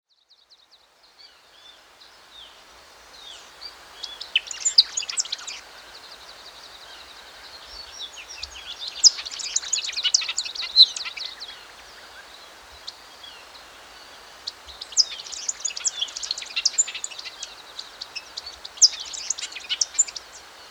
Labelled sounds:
Golden-rumped Euphonia (Chlorophonia cyanocephala)
- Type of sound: song
- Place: San Isidro, Merida, Venezuela
- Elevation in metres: 1600